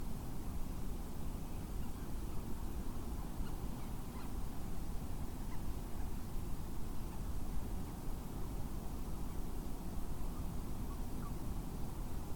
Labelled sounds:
Bar-tailed Godwit (Limosa lapponica)
- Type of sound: call, flight call, nocturnal flight call
- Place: Filey, North Yorkshire, England, United Kingdom
- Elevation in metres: 40
- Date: 2021-05-10 00:29